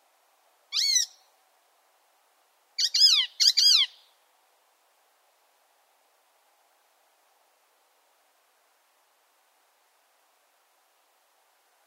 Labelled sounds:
Icterine Warbler (Hippolais icterina)
- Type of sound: song